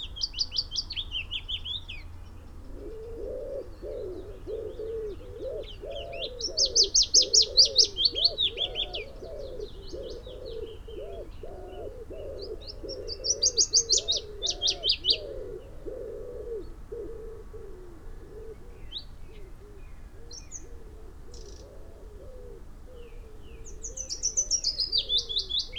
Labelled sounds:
Willow Warbler (Phylloscopus trochilus)
- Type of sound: song